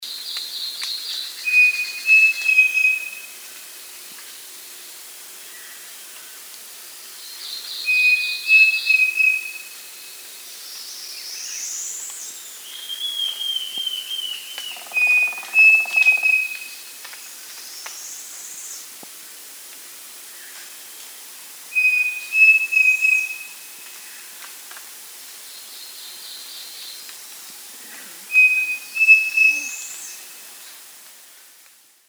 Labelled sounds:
Pavonine Cuckoo (Dromococcyx pavoninus)
- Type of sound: song
- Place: Intervales State Park. Residential area, Brazil
- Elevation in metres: 830
- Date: 1997-08-22 07:30
- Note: Caminho dos Lagos. Montane forest